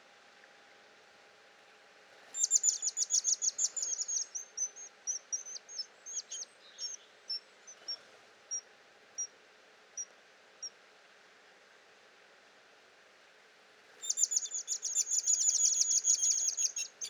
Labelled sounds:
White-throated Dipper (Cinclus cinclus)
- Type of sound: begging call